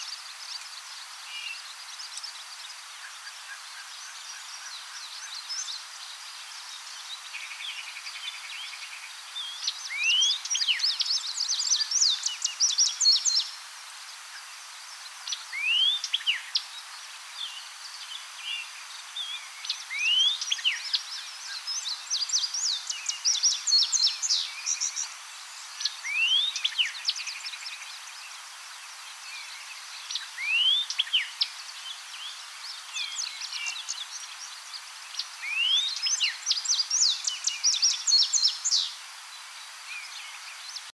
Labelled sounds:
Indigo Bunting (Passerina cyanea)
- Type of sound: song